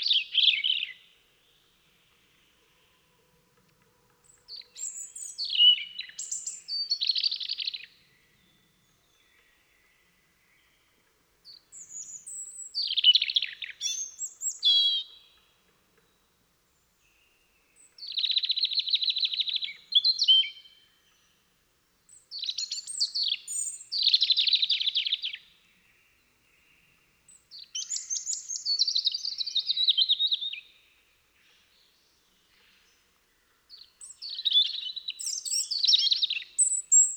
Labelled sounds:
European Robin (Erithacus rubecula)
- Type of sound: song